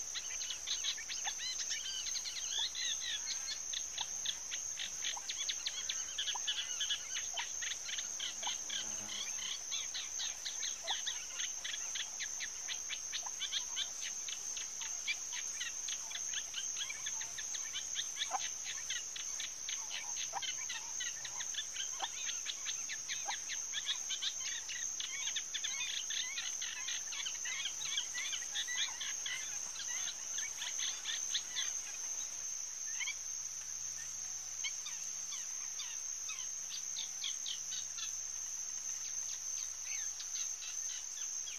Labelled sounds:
Eurasian Reed Warbler (Acrocephalus scirpaceus)